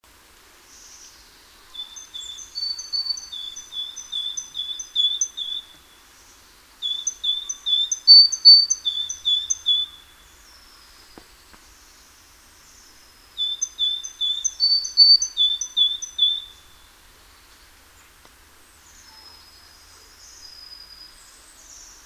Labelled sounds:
Great Tit (Parus major)
- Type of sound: song
- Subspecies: major
- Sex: male
- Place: Warszawa (near Warsaw), Warszawa, Masovian Voivodeship, Poland
- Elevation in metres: 70
- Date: 2013-02-26 13:00
- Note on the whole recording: Probbably the same bird is: XC122177 some similarity to: XC32820 from Tula region, Upa river